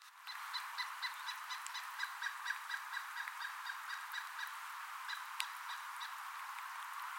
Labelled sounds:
Pileated Woodpecker (Dryocopus pileatus)
- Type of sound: song
- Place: Peterborough, Peterborough County, Ontario, Canada
- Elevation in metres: 220
- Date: 2015-04-20 18:00
- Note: Seen across the canal...many flicker in this area. Nice to get Pileated call on tape for comparison all be it incomplete and poor quality